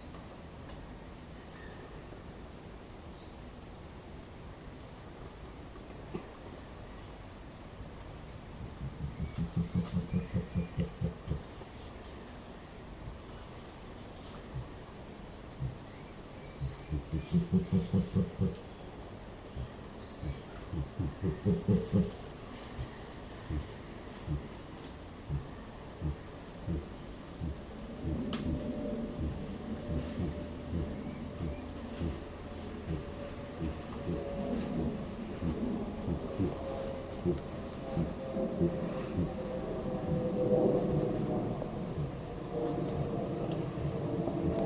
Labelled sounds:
Southern Cassowary (Casuarius casuarius)
- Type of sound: alarm call